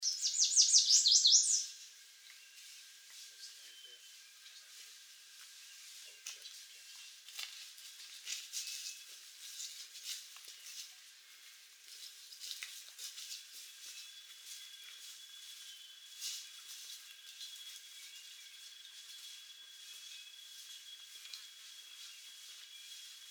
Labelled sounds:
Chestnut-capped Warbler (Basileuterus delattrii)
- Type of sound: song
- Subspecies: delattrii
- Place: Limonar, near El Triunfo, Chiapas, Mexico
- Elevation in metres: 900
- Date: 2015-03-28 11:25
- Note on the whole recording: Individual No 3 recorded today (I seem not to have saved No 2); my choice of subspecies to reflect the apparent vocal affinities of this population with southern forms, an issue well known to many